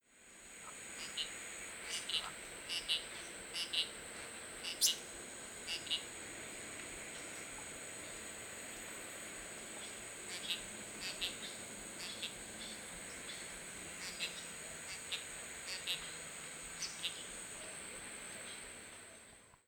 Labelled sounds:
Masked Tityra (Tityra semifasciata)
- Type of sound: call
- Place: Puerto Viejo de Sarapiqui, Sarapiqui, Heredia Province, Costa Rica
- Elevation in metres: 40
- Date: 2017-11-13 10:00